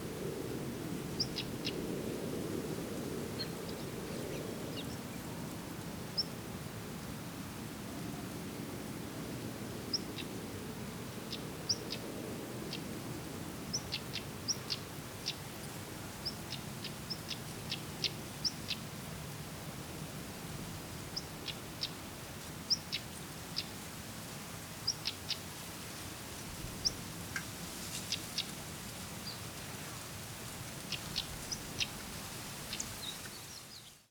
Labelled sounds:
European Stonechat (Saxicola rubicola)
- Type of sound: call